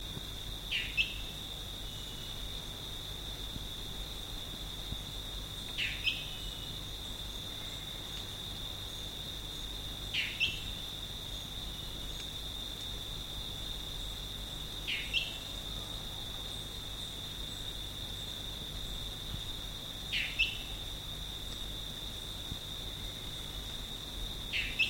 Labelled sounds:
Dwarf Tyrant-Manakin (Tyranneutes stolzmanni)
- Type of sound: song
- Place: Rio Ipiri-Santa Elena confluence (Altamachi), Cochabamba Department, Bolivia
- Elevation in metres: 940
- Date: 2004-09-25 10:17
- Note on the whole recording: In semi-humid foothill forest. Highest elevation on record for Bolivia